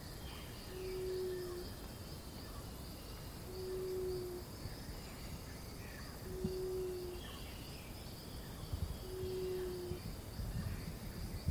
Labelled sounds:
Ruddy Quail-Dove (Geotrygon montana)
- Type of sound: song